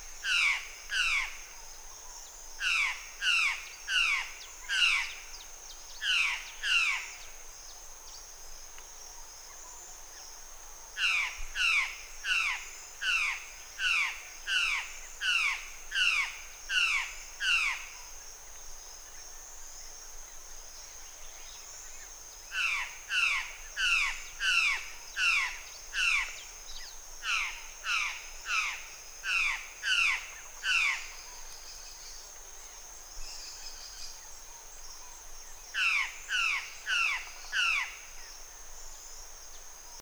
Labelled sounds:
Curl-crested Jay (Cyanocorax cristatellus)
- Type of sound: canto